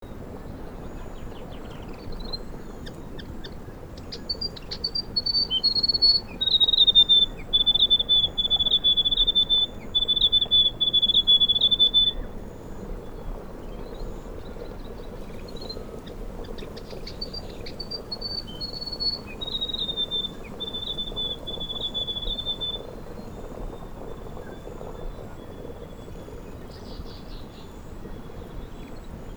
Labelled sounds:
Grey Gerygone (Gerygone igata)
- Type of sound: song
- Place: Waimangu, Rotorua District, Bay Of Plenty, New Zealand
- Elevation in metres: 420
- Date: 2013-10-07 11:30